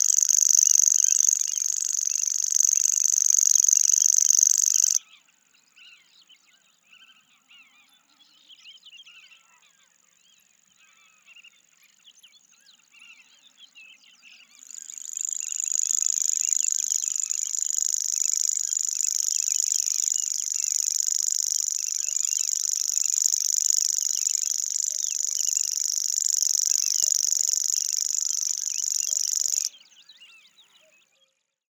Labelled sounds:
Common Grasshopper Warbler (Locustella naevia)
- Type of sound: song